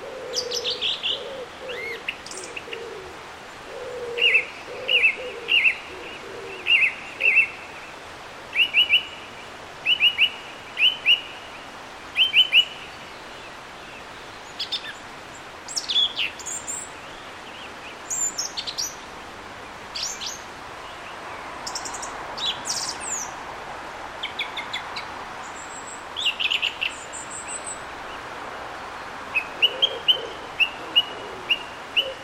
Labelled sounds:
Song Thrush (Turdus philomelos)
- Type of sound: song